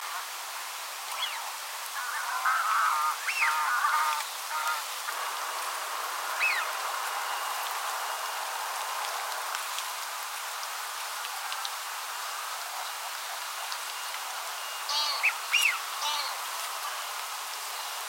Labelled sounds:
Eurasian Wigeon (Mareca penelope)
- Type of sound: call
- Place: Giessen (near Hungen), Gießen, Hessen, Germany
- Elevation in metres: 130
- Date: 2015-10-12 12:00
- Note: high pass filter, remove long pauses